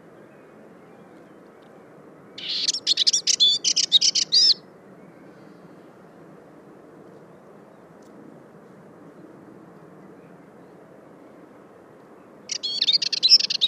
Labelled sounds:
Dartford Warbler (Curruca undata)
- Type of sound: song